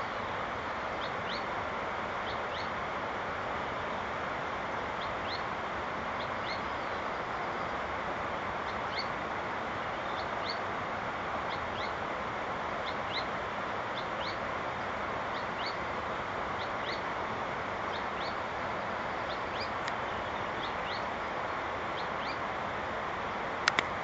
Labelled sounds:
Azara's Spinetail (Synallaxis azarae)
- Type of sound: song